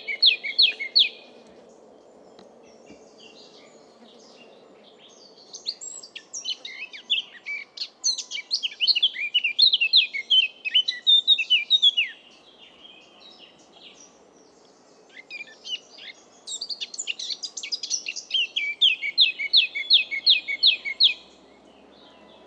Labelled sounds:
Eurasian Blackcap (Sylvia atricapilla)
- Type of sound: song